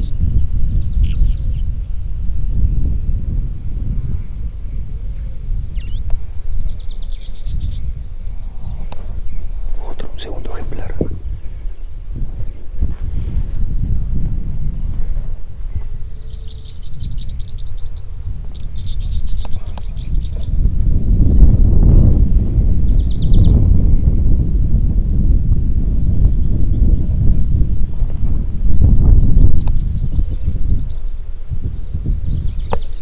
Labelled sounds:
Greater Yellow Finch (Sicalis auriventris)
- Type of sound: song